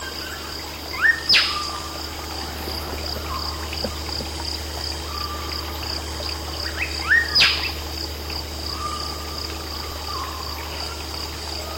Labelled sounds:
Black-sided Robin (Poecilodryas hypoleuca)
- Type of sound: song
- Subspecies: hypoleuca
- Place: Tangguh, West Papua, Indonesia
- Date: 2002-04-04 06:43